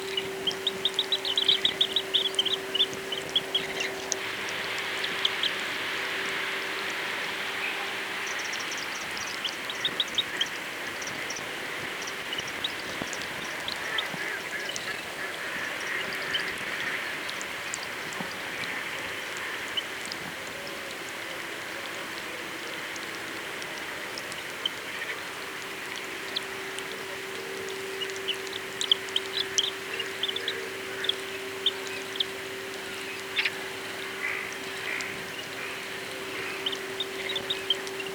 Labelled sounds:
Kentish Plover (Charadrius alexandrinus)
- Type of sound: begging call, call
- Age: juvenile
- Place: Dragey-Ronthon, Manche, Normandy, France
- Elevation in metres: 10
- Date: 2019-08-24 22:00